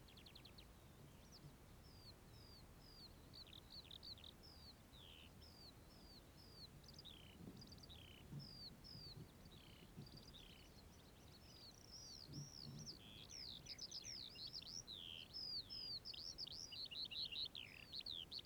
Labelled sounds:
Eurasian Skylark (Alauda arvensis)
- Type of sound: song